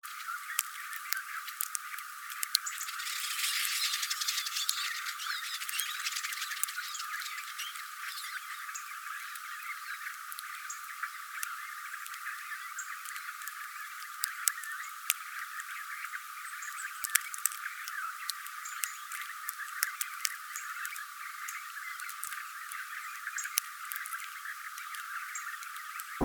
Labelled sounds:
Eurasian Siskin (Spinus spinus)
- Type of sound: call, flight call
- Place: Cheboksary, gorod Cheboksary, Республика Чувашская - Чувашия, Russian Federation
- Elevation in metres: 190
- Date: 2014-12-16 10:30